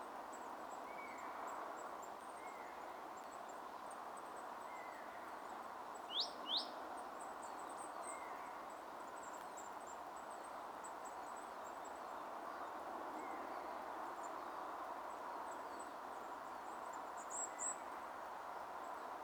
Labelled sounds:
Great Tit (Parus major)